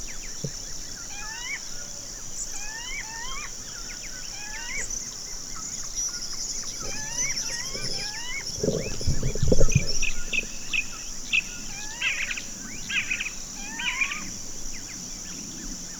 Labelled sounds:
Spectacled Thrush (Turdus nudigenis)
- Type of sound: song
- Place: Laguna Hato Chico - San Martín, Meta, Colombia
- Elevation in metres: 220
- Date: 2023-04-23 06:00